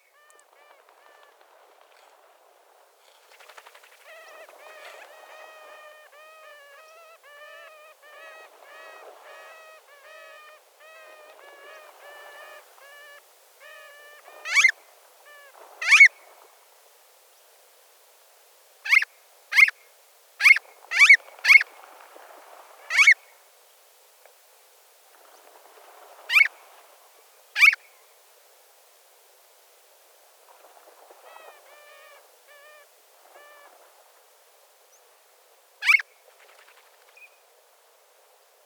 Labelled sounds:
Andean Flicker (Colaptes rupicola)